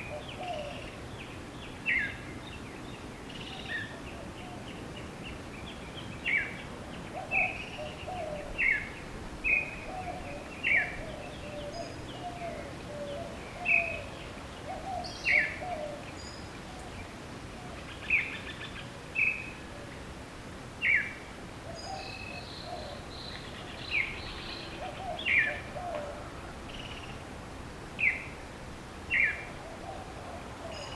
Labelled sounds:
Red-legged Thrush (Turdus plumbeus)
- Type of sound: song